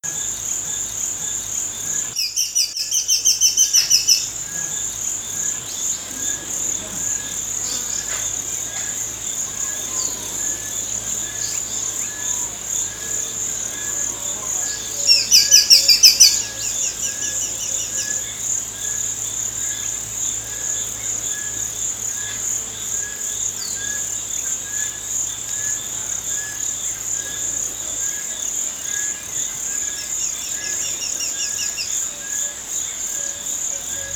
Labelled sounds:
Little Sparrowhawk (Accipiter minullus)
- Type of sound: call
- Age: juvenile
- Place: Choma, Southern, Zambia
- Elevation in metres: 1400
- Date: 2015-12-22 15:30